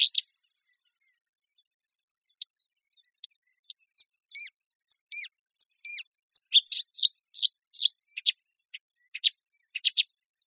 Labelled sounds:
Marsh Warbler (Acrocephalus palustris)
- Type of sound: song